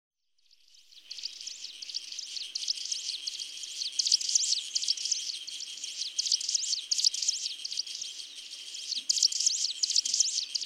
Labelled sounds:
Himalayan Prinia (Prinia crinigera)
- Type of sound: song
- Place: Pangot, Uttarakhand, India
- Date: 2019-04-11 16:30